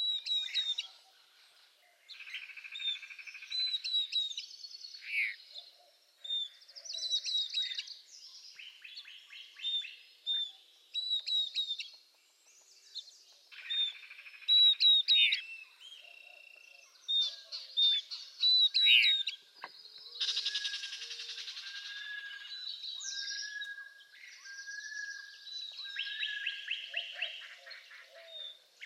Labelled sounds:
Northern Beardless Tyrannulet (Camptostoma imberbe)
- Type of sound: dawn song